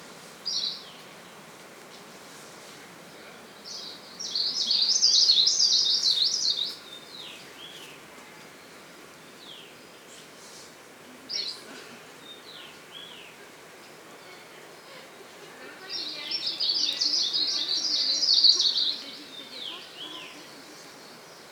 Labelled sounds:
Two-barred Warbler (Phylloscopus plumbeitarsus)
- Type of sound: call, song
- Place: Road to Teplie Ozera, Irkutsk Oblast, Russian Federation
- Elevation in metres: 480
- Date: 2019-06-20 05:00